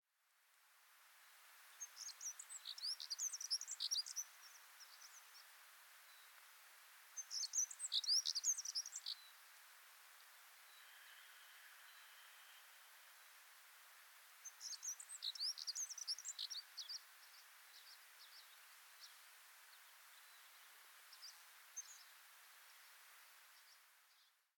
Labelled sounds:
Black-throated Accentor (Prunella atrogularis)
- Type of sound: song
- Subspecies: huttoni
- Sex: male
- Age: adult
- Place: Balshoye Almatinskyi Ozera and further down to Almaty, Kazakhstan
- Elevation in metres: 2600
- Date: 2023-06-12 09:00